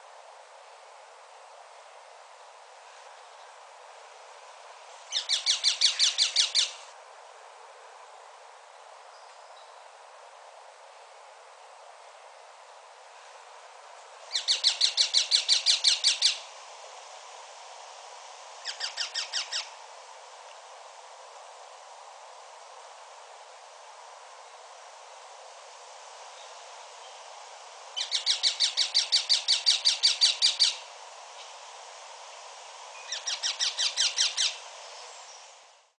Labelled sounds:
Rose-ringed Parakeet (Psittacula krameri)
- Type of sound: call